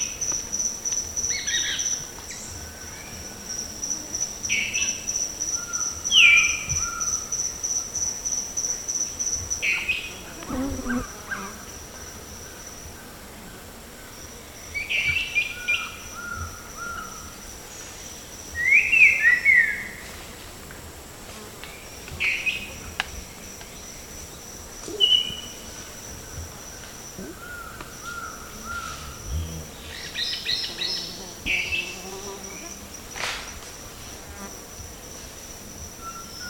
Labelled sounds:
Lawrence's Thrush (Turdus lawrencii)